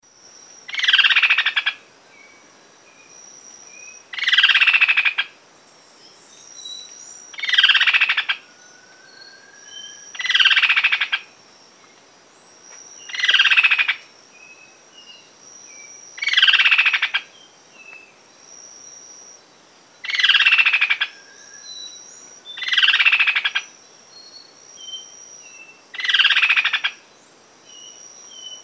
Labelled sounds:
Buff-throated Foliage-gleaner (Automolus ochrolaemus)
- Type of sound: song
- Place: Arenal Volcano NP (Peninsula sector), Alajuela, Costa Rica
- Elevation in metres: 600
- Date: 2019-02-02